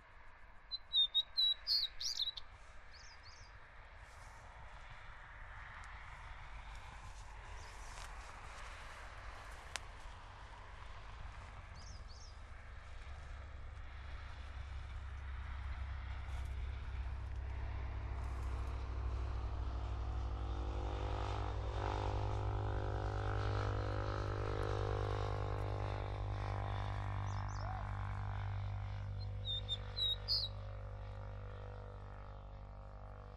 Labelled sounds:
White-bellied Redstart (Luscinia phaenicuroides)
- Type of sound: song